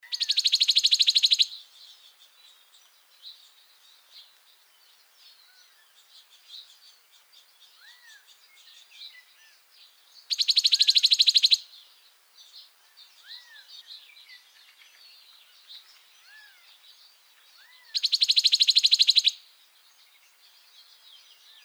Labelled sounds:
Canyon Towhee (Melozone fusca)
- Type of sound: song
- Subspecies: mesoleuca
- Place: Portal, Arizona, United States
- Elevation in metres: 1400
- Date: 2010-06-16 08:01
- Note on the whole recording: uncommon very hard trill until a switch of song types